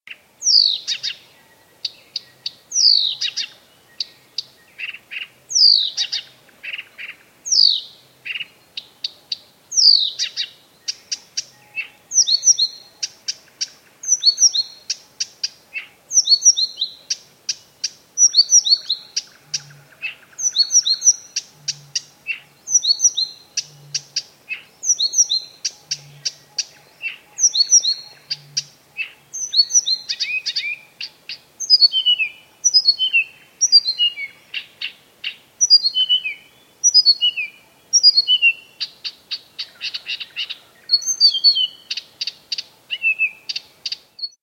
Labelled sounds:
Blyth's Reed Warbler (Acrocephalus dumetorum)
- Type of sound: song
- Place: Vuontee, Laukaa, Central Finland, Finland
- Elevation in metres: 90
- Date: 2010-06-15 07:00